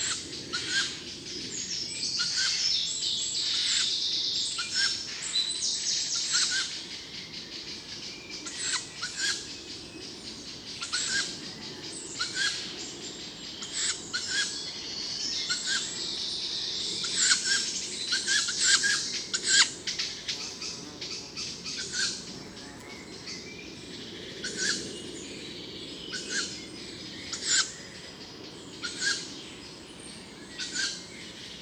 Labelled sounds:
Tawny Owl (Strix aluco)
- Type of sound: begging call